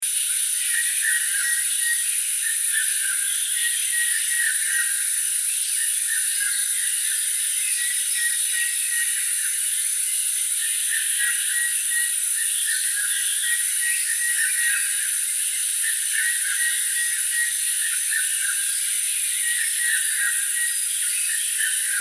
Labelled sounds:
Cape Batis (Batis capensis)
- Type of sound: call
- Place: Messina (near Madimbo), Far North, Limpopo, South Africa
- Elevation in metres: 440
- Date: 2018-12-05 04:30
- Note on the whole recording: Cow bells can be heard in the background